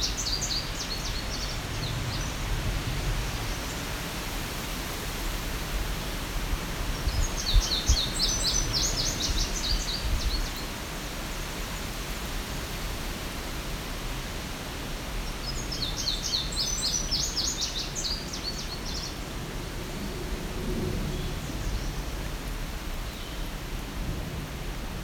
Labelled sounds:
Indigo Bunting (Passerina cyanea)
- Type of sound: song